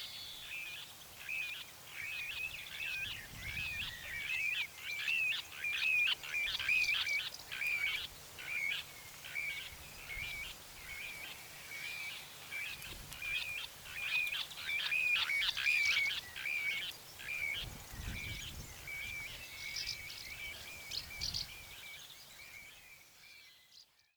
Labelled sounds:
Little Ringed Plover (Charadrius dubius)
- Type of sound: display flight